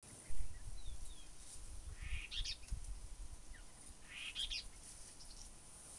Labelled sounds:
Chestnut-capped Babbler (Timalia pileata)
- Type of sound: call
- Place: Chongzuo, Guangxi, China
- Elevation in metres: 180
- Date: 2023-02-25 16:10